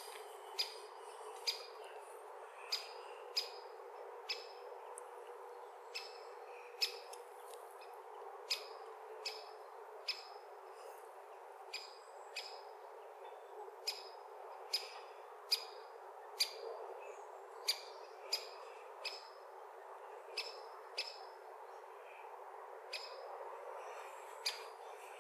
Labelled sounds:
Great Spotted Woodpecker (Dendrocopos major)
- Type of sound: alarm call